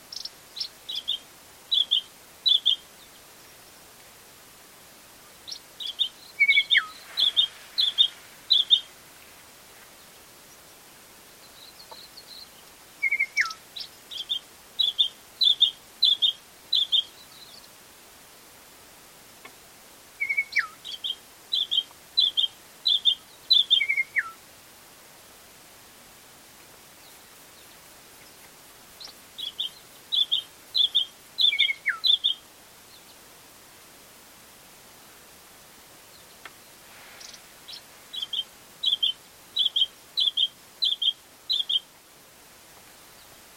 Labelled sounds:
Long-billed Crombec (Sylvietta rufescens)
- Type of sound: call